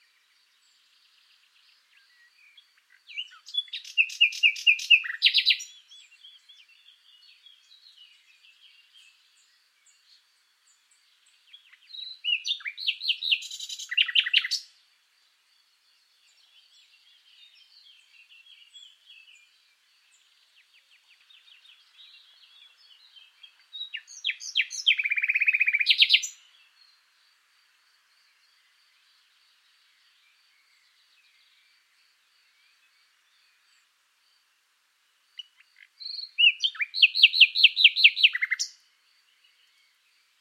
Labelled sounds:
Common Nightingale (Luscinia megarhynchos)
- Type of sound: song